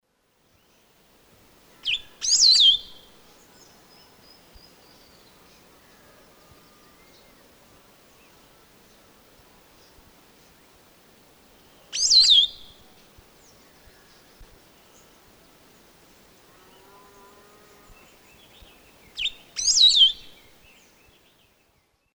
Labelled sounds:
Black-cowled Saltator (Saltator nigriceps)
- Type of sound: song
- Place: Loja: Cerro Motilón N of Celica, Ecuador
- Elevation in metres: 2300